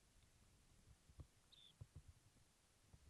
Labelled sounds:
Dunlin (Calidris alpina)
- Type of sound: flight call
- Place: Isle of Rum, Scotland, United Kingdom
- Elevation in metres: 10
- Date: 2021-07-19 10:37